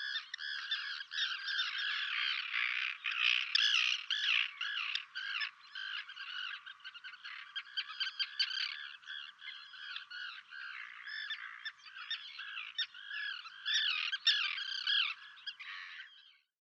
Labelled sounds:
Common Tern (Sterna hirundo)
- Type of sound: call